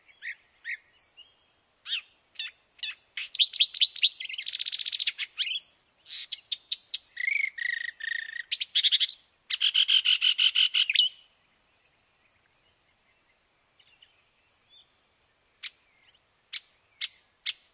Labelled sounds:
Marsh Warbler (Acrocephalus palustris)